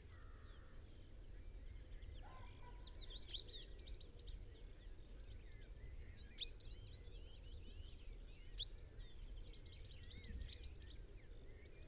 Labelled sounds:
Western Yellow Wagtail (Motacilla flava)